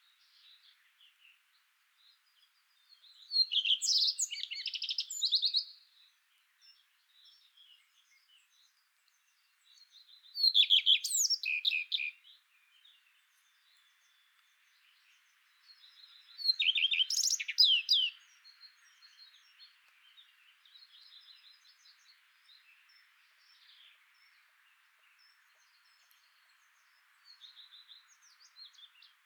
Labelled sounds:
Common Redstart (Phoenicurus phoenicurus)
- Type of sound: song